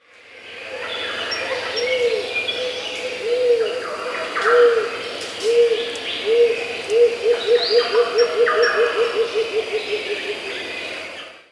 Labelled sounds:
Rose-crowned Fruit Dove (Ptilinopus regina)
- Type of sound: song
- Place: Middle Point, Northern Territory, Australia
- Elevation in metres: 0
- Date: 2012-10-27 17:30